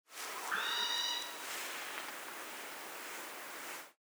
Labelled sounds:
Morepork (Ninox novaeseelandiae)
- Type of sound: call
- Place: Paparoa National Park, New Zealand
- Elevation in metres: 300
- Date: 2016-11-17 23:30
- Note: Natural vocalization from unseen individual from edge of Manuka second growth clearing amid lowland podocarp forest